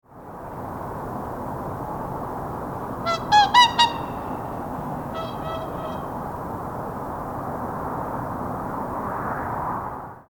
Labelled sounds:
Whooper Swan (Cygnus cygnus)
- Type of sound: flight call, nocturnal flight call
- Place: Helsinki, Helsinki, Uusimaa, Finland
- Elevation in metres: 40
- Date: 2019-03-21 00:29